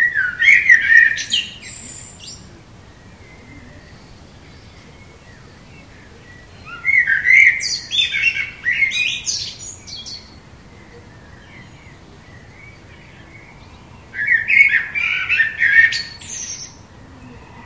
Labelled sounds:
Common Blackbird (Turdus merula)
- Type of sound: song